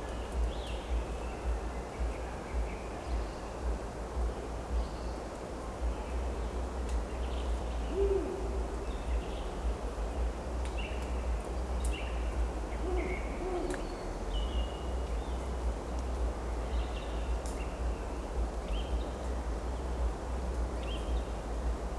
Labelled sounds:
Ural Owl (Strix uralensis)